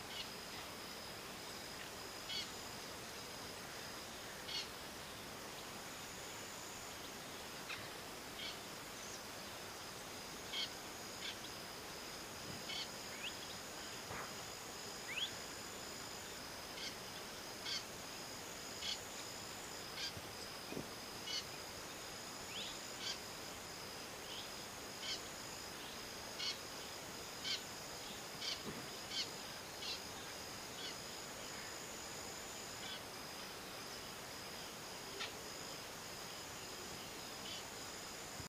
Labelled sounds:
African Reed Warbler (Acrocephalus baeticatus)